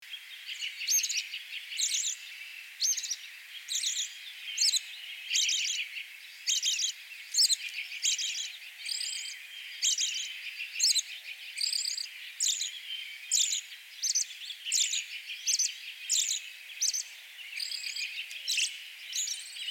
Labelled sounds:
American Robin (Turdus migratorius)
- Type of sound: song
- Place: Dordt College Prairie, Sioux, Iowa, United States
- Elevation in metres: 440
- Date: 2013-04-06 07:13
- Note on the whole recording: A bird singing mostly 'hissely' phrases from the top of a 10m spruce tree at the intersection between restored prairie and a residential yard. Toward the end, another robin flew into the interior of the tree that this bird was singing from, and called and gave some calls and song. Low frequencies filterered significantly for traffic and wind noise. Recorded with Olympus LS-10S and Sennheiser ME66